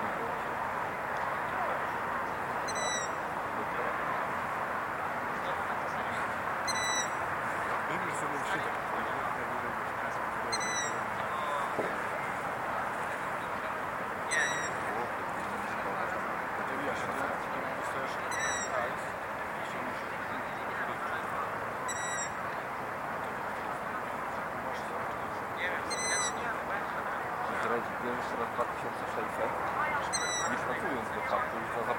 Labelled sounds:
Long-eared Owl (Asio otus)
- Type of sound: call